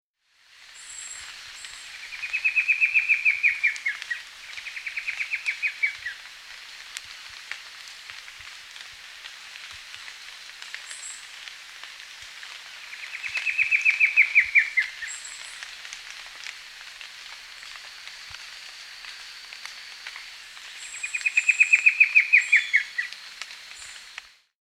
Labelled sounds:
Ancient Antwren (Herpsilochmus gentryi)
- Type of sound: song
- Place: Allpahuayo - Mishana Reserve, Loreto, Peru
- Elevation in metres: 120
- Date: 2010-07-19 07:20